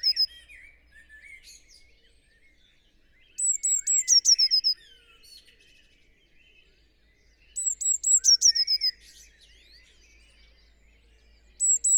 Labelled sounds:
Eurasian Blue Tit (Cyanistes caeruleus)